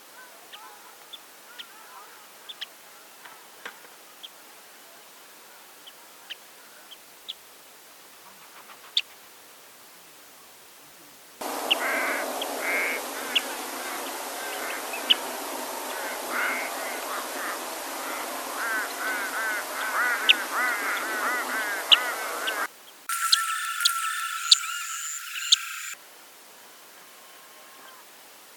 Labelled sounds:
Oriental Plover (Charadrius veredus)
- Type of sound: flight call
- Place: Buir Nuur (SW), Khalkhgol, Dornod, Mongolia
- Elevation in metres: 600
- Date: 2019-07-17 05:00